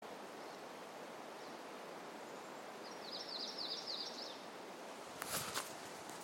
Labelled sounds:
MacGillivray's Warbler (Geothlypis tolmiei)
- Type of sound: song
- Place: Beaver Pond Trail, Winthrop, United States
- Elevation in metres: 800
- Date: 2018-07-18 07:00
- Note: Unidentified warbler; singing along woodland edge near riparian habitat